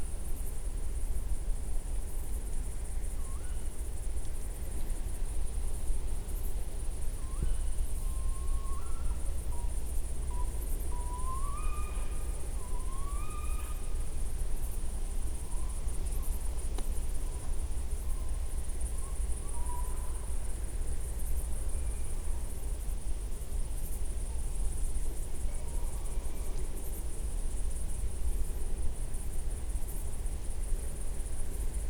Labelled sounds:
Tawny Owl (Strix aluco)